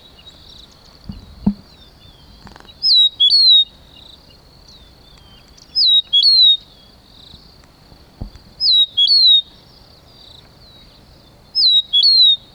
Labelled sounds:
Rufous-naped Lark (Mirafra africana)
- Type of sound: song